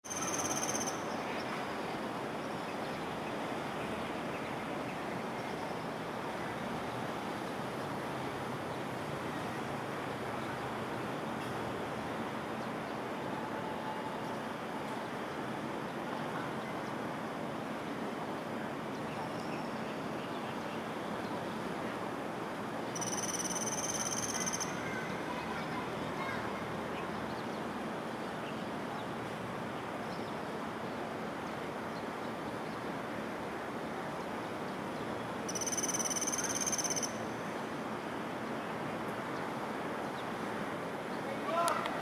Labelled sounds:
Philippine Pygmy Woodpecker (Yungipicus maculatus)
- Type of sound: call
- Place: Makati, NCR - National Capital Region, Metro Manila, Philippines
- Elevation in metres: 40
- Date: 2015-11-16 07:00
- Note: rapid trill lasting about 1 second heard from this bird -- heard 3 times in this recording 00:00, 00:22, 00:35 this is in Salcedo Park Makati